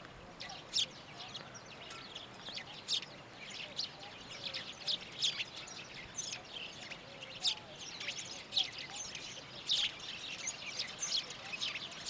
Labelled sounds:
Eurasian Tree Sparrow (Passer montanus)